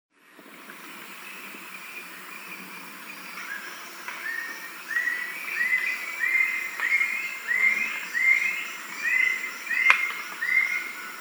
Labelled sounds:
White-eyed Attila (Attila bolivianus)
- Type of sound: song
- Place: ARCC, Madre de Dios, Peru
- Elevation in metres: 240
- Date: 2013-02-27 06:25
- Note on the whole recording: Habitat: tropical evergreen forest